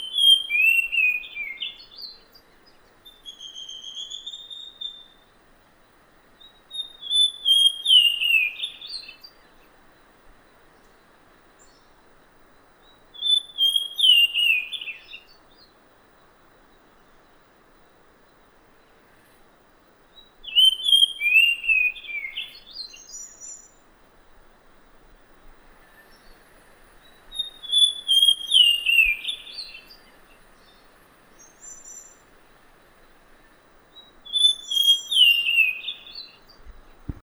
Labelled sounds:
Blue-black Grosbeak (Cyanoloxia cyanoides)
- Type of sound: song